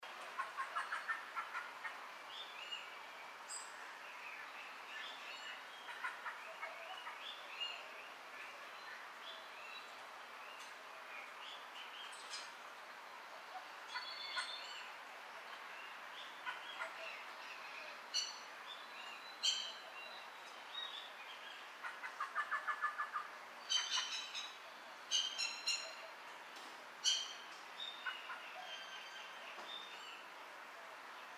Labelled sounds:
Clay-colored Thrush (Turdus grayi)
- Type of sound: call
- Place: Tuxtla Gutiérrez, Tuxtla Gutiérrez, Chiapas, Mexico
- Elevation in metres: 500
- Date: 2015-03-19 06:47